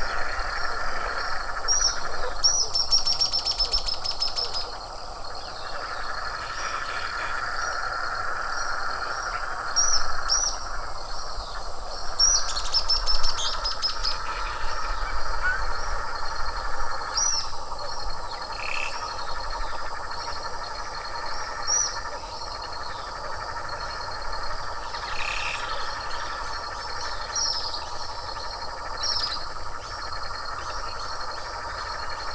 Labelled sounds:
Greater Ani (Crotophaga major)
- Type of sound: call